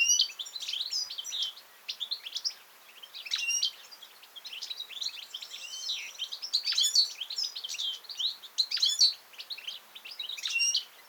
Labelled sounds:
European Goldfinch (Carduelis carduelis)